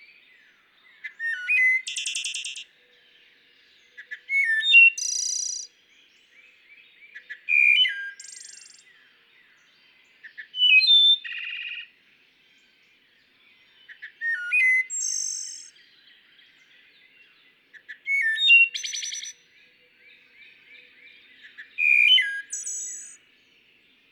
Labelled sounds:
Wood Thrush (Hylocichla mustelina)
- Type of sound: dawn song